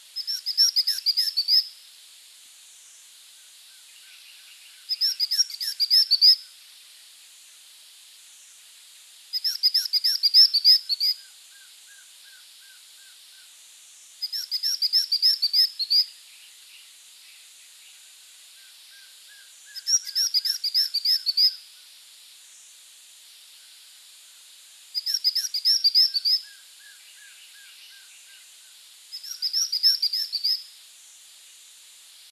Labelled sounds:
White-bibbed Antbird (Myrmoderus loricatus)
- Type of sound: song